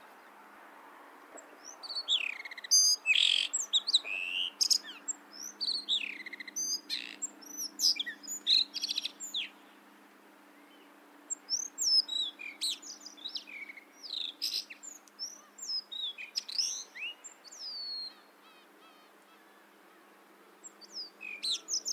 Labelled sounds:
Blue Rock Thrush (Monticola solitarius)
- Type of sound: song
- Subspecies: philippensis
- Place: Buan, Jeollabuk-do, South Korea
- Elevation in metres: 0
- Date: 2017-04-07 07:00
- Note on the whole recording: Different male from XC464605